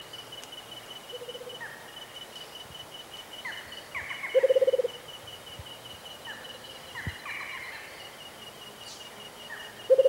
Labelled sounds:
Rufous-capped Motmot (Baryphthengus ruficapillus)
- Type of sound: song
- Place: Intervales National Park, Sao Paulo, Brazil
- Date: 2004-08-05 06:00
- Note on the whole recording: ID certainty 100%. (Archiv. tape 330 side B track 8 seq. D)